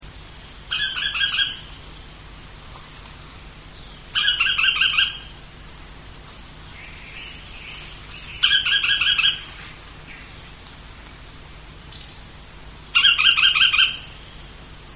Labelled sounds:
White-eyed Foliage-gleaner (Automolus leucophthalmus)
- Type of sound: song
- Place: Parque do Zizo, Sao Paulo State, Brazil
- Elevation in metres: 630
- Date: 2005-11-21 8:10